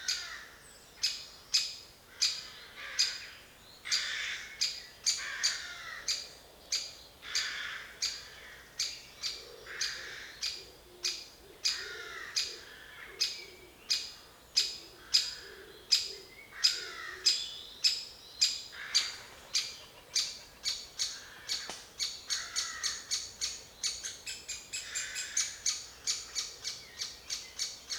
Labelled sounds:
Great Spotted Woodpecker (Dendrocopos major)